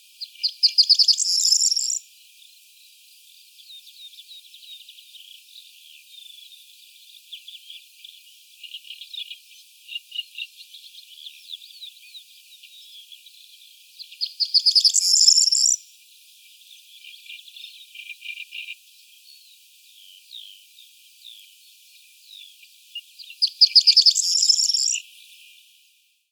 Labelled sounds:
Corn Bunting (Emberiza calandra)
- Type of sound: song